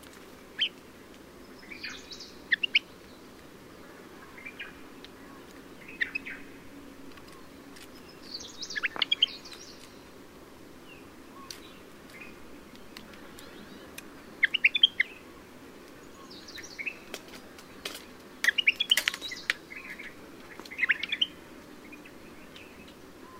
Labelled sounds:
Arabian Golden-winged Grosbeak (Rhynchostruthus percivali)
- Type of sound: call